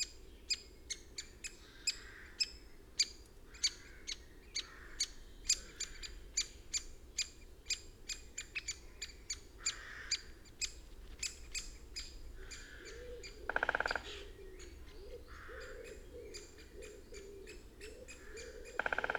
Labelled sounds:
Great Spotted Woodpecker (Dendrocopos major)